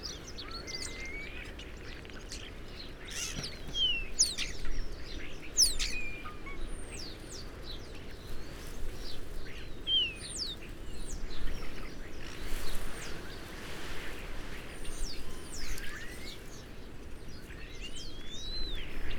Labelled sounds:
Common Starling (Sturnus vulgaris)
- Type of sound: call